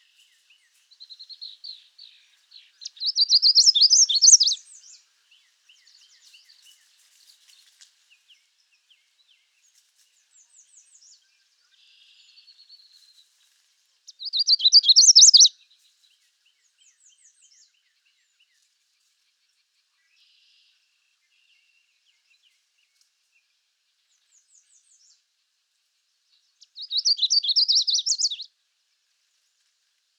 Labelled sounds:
Chestnut-sided Warbler (Setophaga pensylvanica)
- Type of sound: song